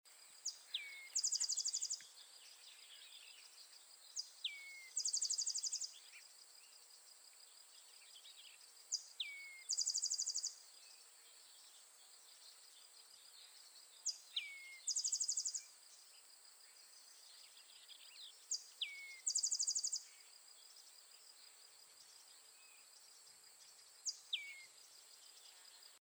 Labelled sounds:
Rufous-winged Sparrow (Peucaea carpalis)
- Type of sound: song
- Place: San Bernardino National Wildlife Refuge, Cochise County, Arizona, United States
- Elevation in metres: 1100
- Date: 2011-07-06 09:13
- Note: 3rd cut of this individual